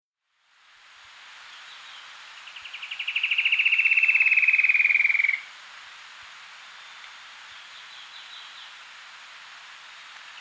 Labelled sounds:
Leaden Antwren (Myrmotherula assimilis)
- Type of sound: song
- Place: Peruvian side of R’o Javar’ near Reserva Natural Palmar’, Loreto, Peru
- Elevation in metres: 50
- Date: 2010-08-09 16:00